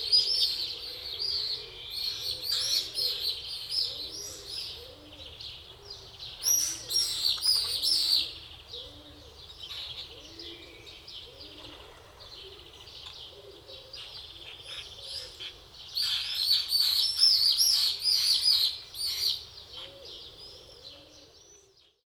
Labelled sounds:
Pallid Swift (Apus pallidus)